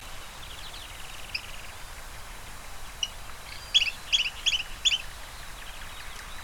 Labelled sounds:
Hangnest Tody-Tyrant (Hemitriccus nidipendulus)
- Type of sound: call, song
- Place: Arraial do Cabo, Rio de Janeiro, Brazil
- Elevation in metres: 0
- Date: 2004-07-27 08:00
- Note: ID certainty 100%. (Archiv. tape 324 side B track 33 seq. B)